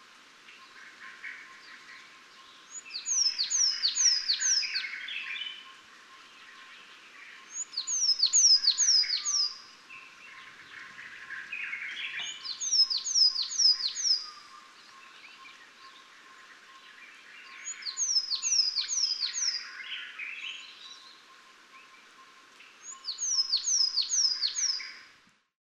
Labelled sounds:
Cabanis's Bunting (Emberiza cabanisi)
- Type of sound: song